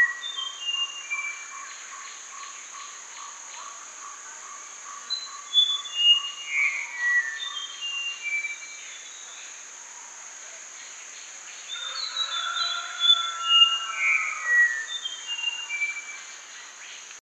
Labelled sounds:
Brown-throated Wattle-eye (Platysteira cyanea)
- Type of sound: song